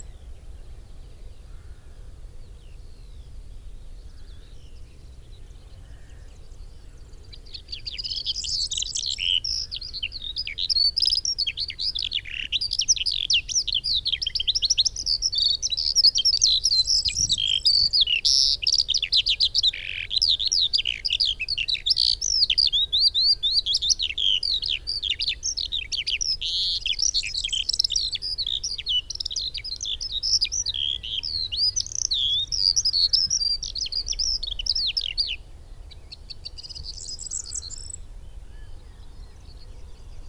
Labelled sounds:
Eurasian Skylark (Alauda arvensis)
- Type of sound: song